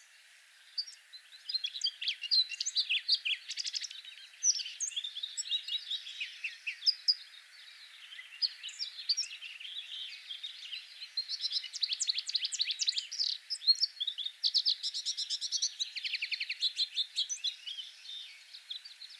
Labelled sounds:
Lawrence's Goldfinch (Spinus lawrencei)
- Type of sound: song